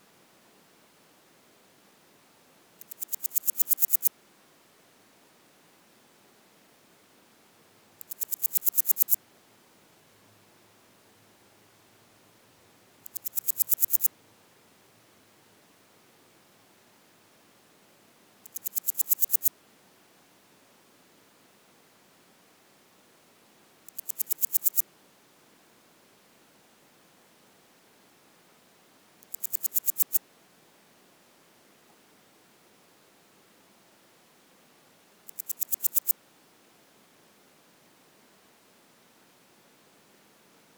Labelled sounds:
Iberian Desert Grasshopper (Xerohippus occidentalis)
- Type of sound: calling song